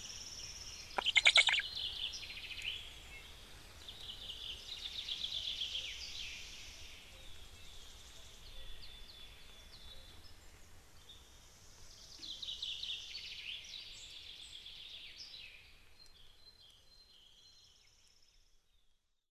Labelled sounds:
Black Stork (Ciconia nigra)